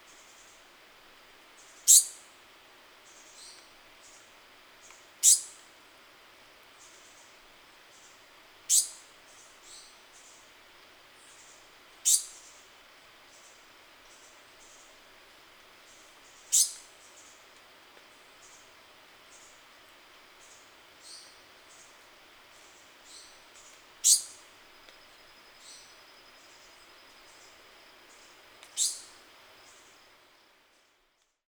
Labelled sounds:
Black-cheeked Gnateater (Conopophaga melanops)
- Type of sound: chamado